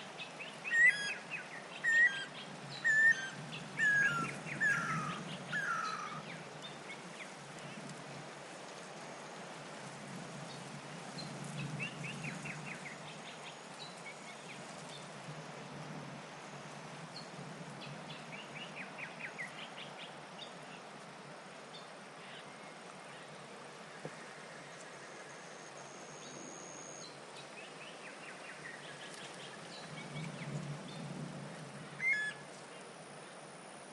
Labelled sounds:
Guira Cuckoo (Guira guira)
- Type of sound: song